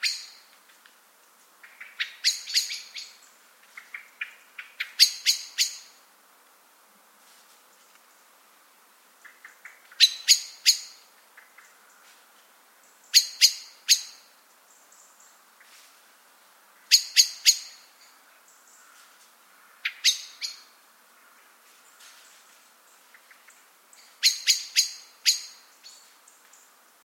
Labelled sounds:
Common Blackbird (Turdus merula)
- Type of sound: call